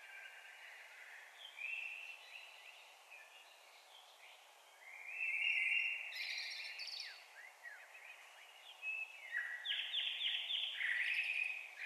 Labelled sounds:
Chinese Blackbird (Turdus mandarinus)